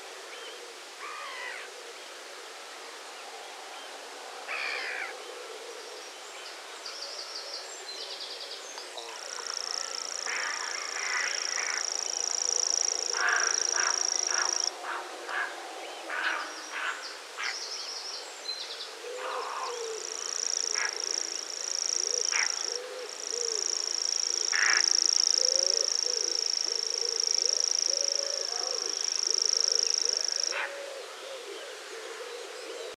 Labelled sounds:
Common Grasshopper Warbler (Locustella naevia)
- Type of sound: song